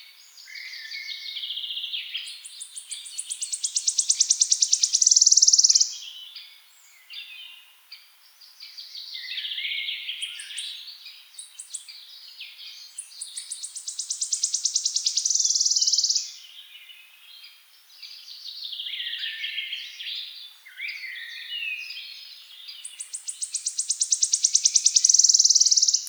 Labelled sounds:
Wood Warbler (Phylloscopus sibilatrix)